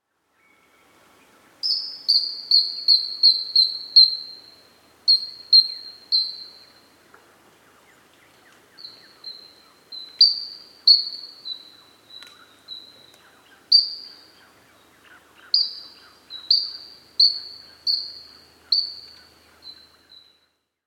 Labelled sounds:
White-throated Treecreeper (Cormobates leucophaea)
- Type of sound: call
- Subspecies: leucophaea
- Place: Blue Mountains National Park South, New South Wales, Australia
- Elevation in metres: 600
- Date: 2015-05-17 08:30